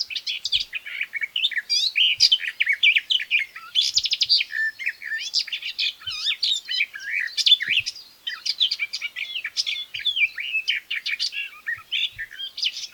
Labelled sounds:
Garden Warbler (Sylvia borin)
- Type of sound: song